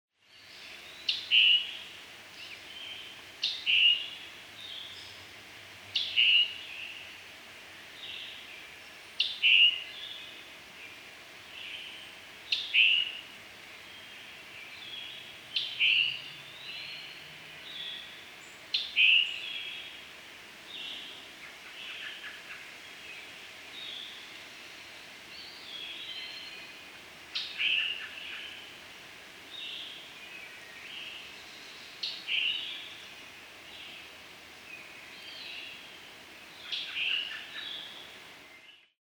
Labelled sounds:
Scarlet Tanager (Piranga olivacea)
- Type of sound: call
- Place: Wyalusing State Park, Wisconsin, United States
- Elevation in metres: 320
- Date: 2011-05-20 11:18